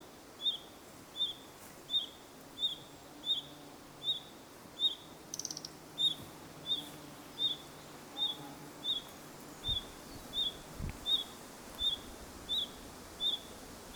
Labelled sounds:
Red-breasted Flycatcher (Ficedula parva)
- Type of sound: alarm call
- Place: Viesītes lauku teritorija, Viesīte Municipality, Latvia
- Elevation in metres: 120
- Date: 2017-06-30 13:35